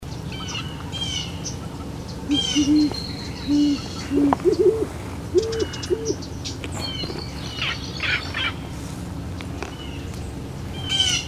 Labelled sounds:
Great Horned Owl (Bubo virginianus)
- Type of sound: duet, song
- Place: White Lake, Louisiana, United States
- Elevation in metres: 2
- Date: 2011-12-28 09:00